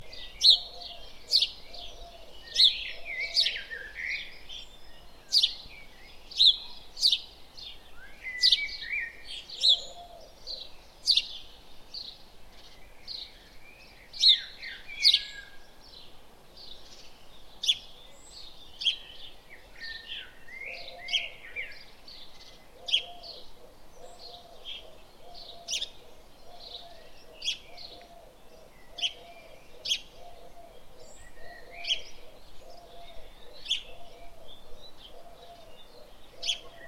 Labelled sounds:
House Sparrow (Passer domesticus)
- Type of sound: song
- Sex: male
- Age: adult
- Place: Poitiers, Vienne, Nouvelle-Aquitaine, France
- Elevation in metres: 110
- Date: 2020-04-03 19:30